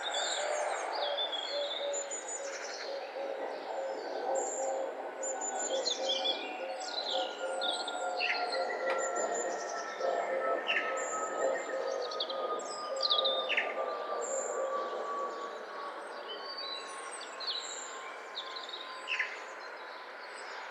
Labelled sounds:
European Green Woodpecker (Picus viridis)